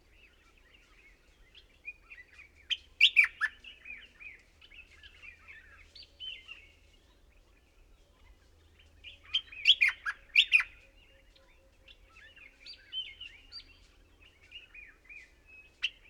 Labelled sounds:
Dark-capped Bulbul (Pycnonotus tricolor)
- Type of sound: song